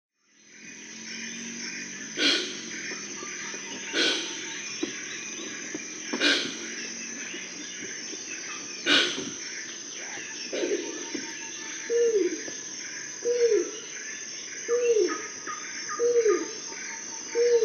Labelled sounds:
Bornean Ground Cuckoo (Carpococcyx radiceus)
- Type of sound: call, song
- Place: Lower Kinabatangan River, Sabah, Borneo, Malaysia
- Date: 2017-02-14 07:00
- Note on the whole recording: Call and long song